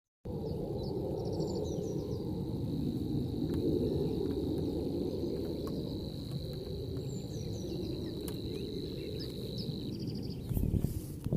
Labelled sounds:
Savi's Warbler (Locustella luscinioides)
- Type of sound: song
- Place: Svartåmynningen, Linköping Municipality, Östergötlands län, Sweden
- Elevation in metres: 30
- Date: 2020-06-15 10:00